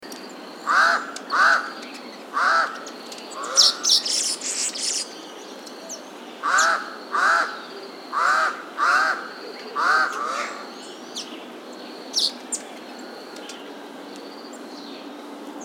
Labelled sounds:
Pied Crow (Corvus albus)
- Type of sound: call
- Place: Lilongwe, Central Region, Area 3, Malawi
- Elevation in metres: 1100
- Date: 2015-11-25 05:31